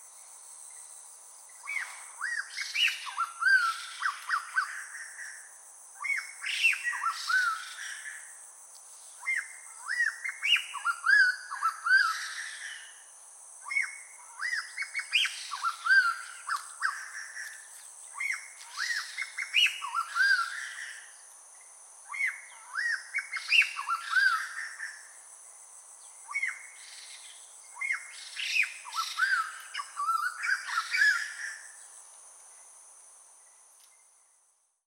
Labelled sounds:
White-crested Laughingthrush (Garrulax leucolophus)